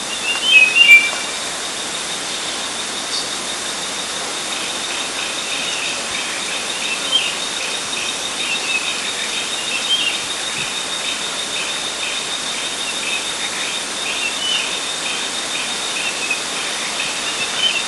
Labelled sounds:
White-starred Robin (Pogonocichla stellata)
- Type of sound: song
- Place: Nyumbanitu, Udzungwa Mts, Iringa Region, Tanzania
- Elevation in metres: 1720
- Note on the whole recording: A volume increase applied - too much actually